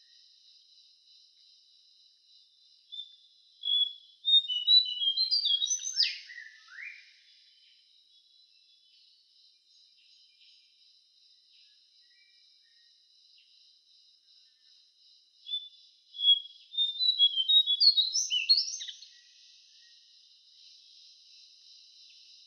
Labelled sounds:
Lesser Shortwing (Brachypteryx leucophris)
- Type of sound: song